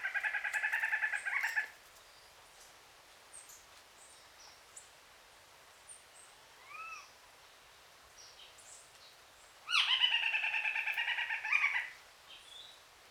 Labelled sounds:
Golden-headed Quetzal (Pharomachrus auriceps)
- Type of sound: call